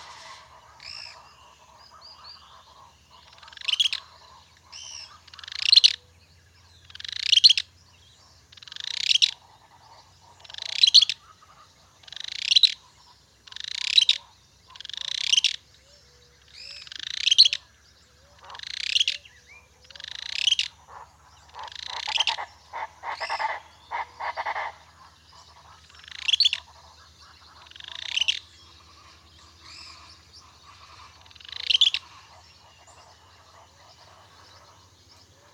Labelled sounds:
Tawny-crowned Pygmy Tyrant (Euscarthmus meloryphus)
- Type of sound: song